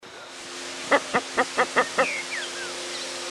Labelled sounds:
Orinoco Goose (Neochen jubata)
- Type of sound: flight call
- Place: Rio Araguaia, Parque Estadual do Cantão, Pium, Tocantins, Brazil
- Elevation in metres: 165
- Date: 1999-09-27 6:50